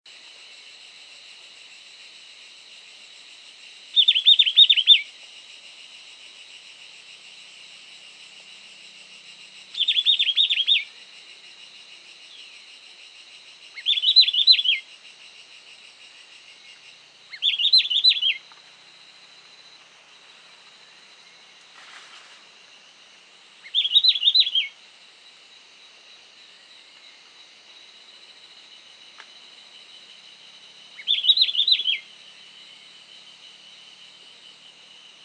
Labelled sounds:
Chin Hills Wren-Babbler (Spelaeornis oatesi)
- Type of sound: song
- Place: Kanpetlet, Mindat, Chin State, Myanmar
- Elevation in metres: 1880
- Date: 2018-04-03 09:30